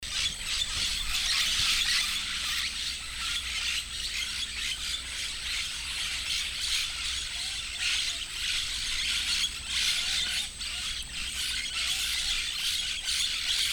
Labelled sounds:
Blue-headed Parrot (Pionus menstruus)
- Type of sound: song
- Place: Metetí, Darién, Panama
- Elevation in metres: 50
- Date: 2017-05-25 07:16
- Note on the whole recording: Scores of parrots perched in a line of trees between pastures